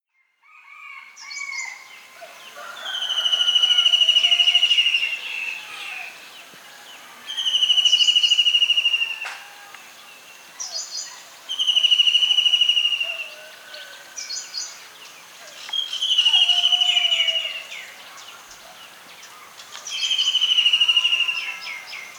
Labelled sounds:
White-throated Kingfisher (Halcyon smyrnensis)
- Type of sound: song
- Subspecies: perpulchra
- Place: Rim Boeng Charoen Resort, Lan Sak, Uthai Thani, Thailand
- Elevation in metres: 170
- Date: 2020-08-03 09:00
- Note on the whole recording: Singing from a perched on the power lines in a village